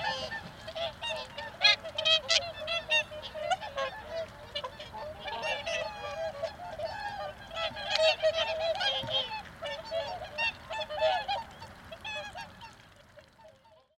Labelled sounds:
Whooper Swan (Cygnus cygnus)